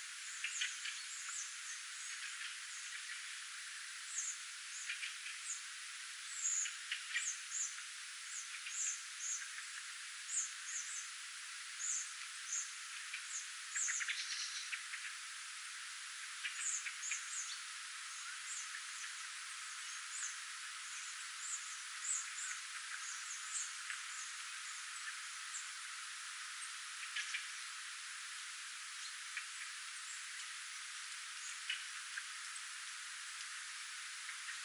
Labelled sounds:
Hawfinch (Coccothraustes coccothraustes)
- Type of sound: call